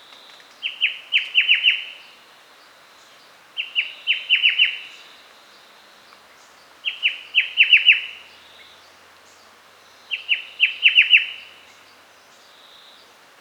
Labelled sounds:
Blyth's Shrike-babbler (Pteruthius aeralatus)
- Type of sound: song